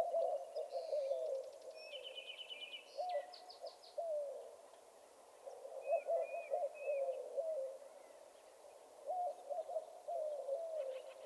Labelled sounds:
White-winged Dove (Zenaida asiatica)
- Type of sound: song